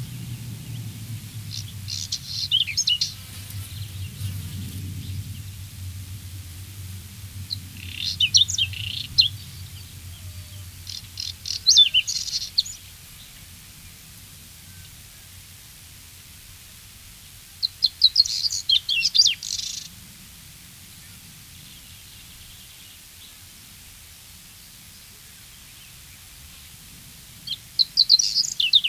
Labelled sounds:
Whinchat (Saxicola rubetra)
- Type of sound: song